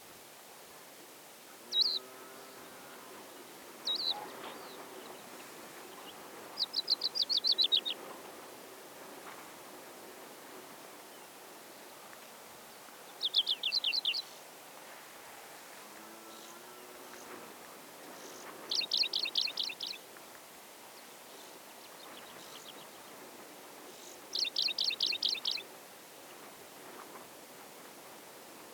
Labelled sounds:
Red-capped Lark (Calandrella cinerea)
- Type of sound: song